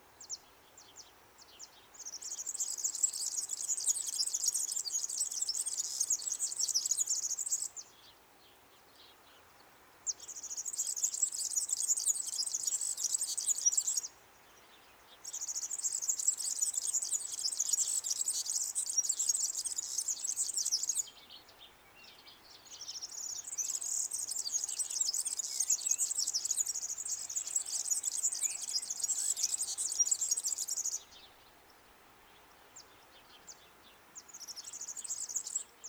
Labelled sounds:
European Serin (Serinus serinus)
- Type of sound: song